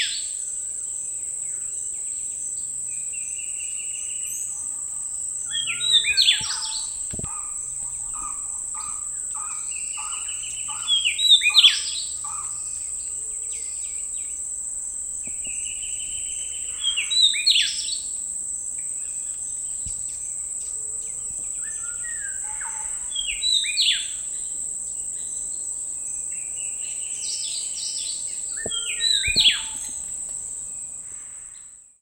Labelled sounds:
Rufous-breasted Wren (Pheugopedius rutilus)
- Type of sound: song